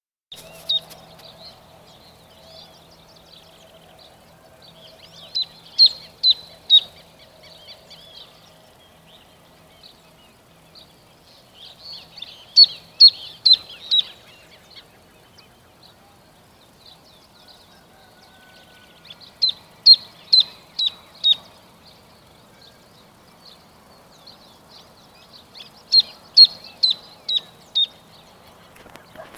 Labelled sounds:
Freckle-breasted Thornbird (Phacellodomus striaticollis)
- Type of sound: song
- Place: Sauce Viejo, La Capital, Santa Fe, Argentina
- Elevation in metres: 20
- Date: 2016-08-14 08:30
- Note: Quisiera identificar las especies que se escuchan en el audio